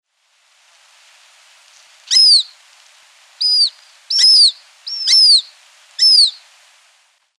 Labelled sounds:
Cinereous Harrier (Circus cinereus)
- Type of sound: call
- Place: Coipo Lauquen, Ranquil Norte, Ruta 40, Mendoza, Argentina
- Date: 2004-02-09